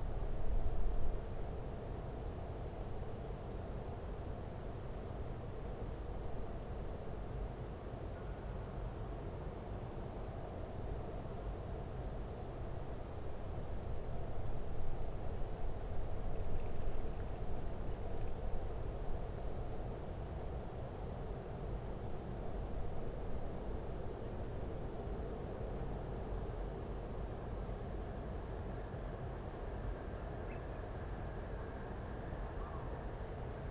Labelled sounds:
Eurasian Bittern (Botaurus stellaris)